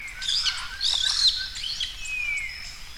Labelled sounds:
White-bellied Parrot (Pionites leucogaster)
- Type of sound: call
- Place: Rio Cristalino Jungle Lodge, Mato Grosso, Brazil
- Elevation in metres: 200
- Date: 2005-07-21 08:15
- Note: ID certainty 100%. (Archiv. tape 372 side A track 15 seq. A)